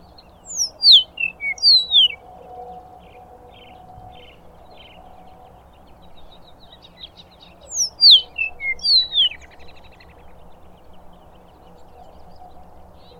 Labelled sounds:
Eastern Meadowlark (Sturnella magna)
- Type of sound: song